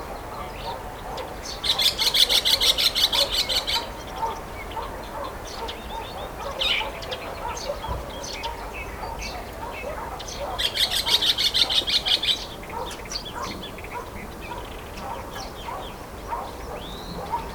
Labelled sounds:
Daurian Starling (Agropsar sturninus)